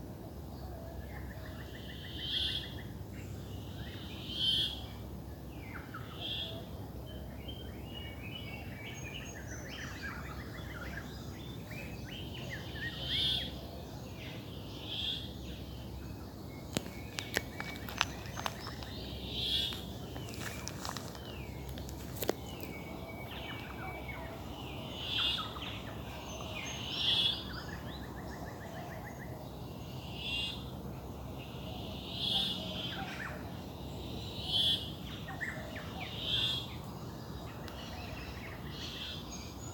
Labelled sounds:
Shining Flycatcher (Myiagra alecto)
- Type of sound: call